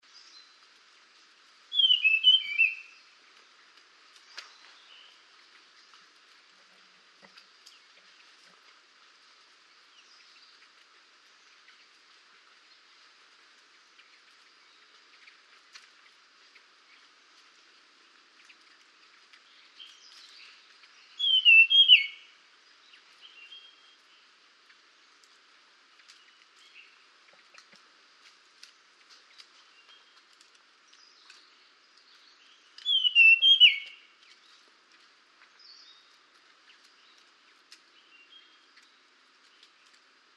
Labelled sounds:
Dusky Fulvetta (Schoeniparus brunneus)
- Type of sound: song
- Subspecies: argutus
- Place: Ming Feng boardwalk trail at Jianfengling, Hainan Sheng, China
- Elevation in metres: 1000
- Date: 2009-01-11 08:00